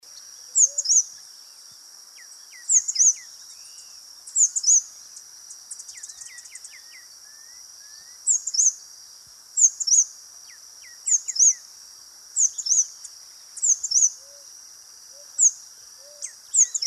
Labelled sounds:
Chestnut-vented Conebill (Conirostrum speciosum)
- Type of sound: dawn song
- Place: Fazenda Branca dos Tavares, União dos Palmares, Alagoas, Brazil
- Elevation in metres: 300
- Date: 2004-03-18 5:40
- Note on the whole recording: DCB 469-17